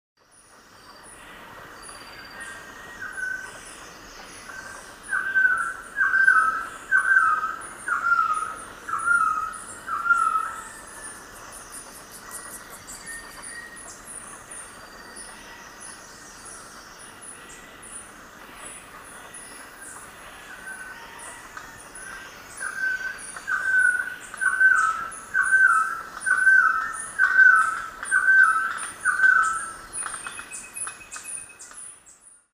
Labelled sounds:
Golden-headed Quetzal (Pharomachrus auriceps)
- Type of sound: song
- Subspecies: auriceps
- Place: Cotopaxi: Las Palmas-La Chala, Ecuador
- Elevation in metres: 1700
- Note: Moore et al. 2013: Bird Sounds of Ecuador DVD In response to vocalizing territory neighbor. Interval shortened by 40%